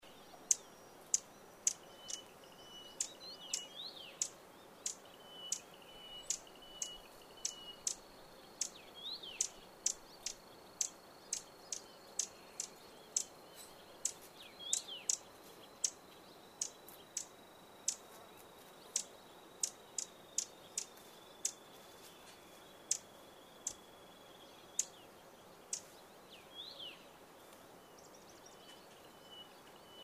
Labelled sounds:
Yellow-bellied Bush Warbler (Horornis acanthizoides)
- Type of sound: call
- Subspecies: concolor
- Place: Alishan Township, Chiayi County, Taiwan Province, Taiwan
- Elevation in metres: 2800
- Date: 2015-06-15 08:46